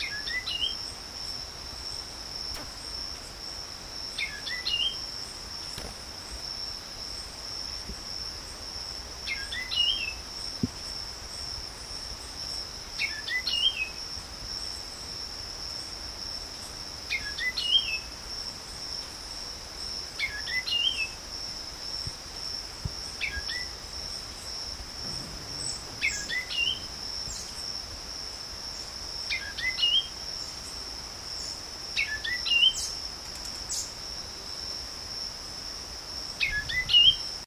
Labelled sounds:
Sooty-headed Wren (Pheugopedius spadix)
- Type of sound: song